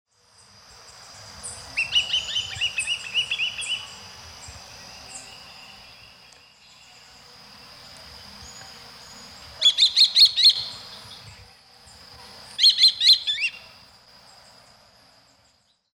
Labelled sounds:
Swallow-tailed Kite (Elanoides forficatus)
- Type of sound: flight call
- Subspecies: yetapa
- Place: Pichincha: Tandayapa ridge 3 km SSW Tandayapa, Ecuador
- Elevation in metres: 2150
- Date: 1998-05-22